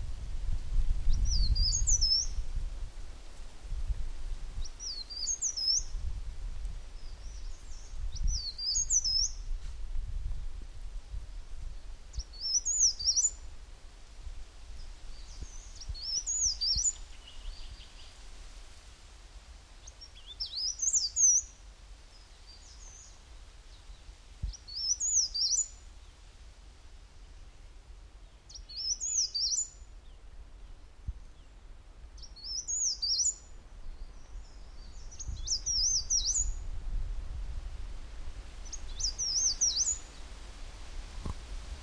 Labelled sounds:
Rote Leaf Warbler (Phylloscopus rotiensis)
- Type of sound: song